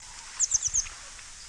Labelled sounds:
Buff-bellied Pipit (Anthus rubescens)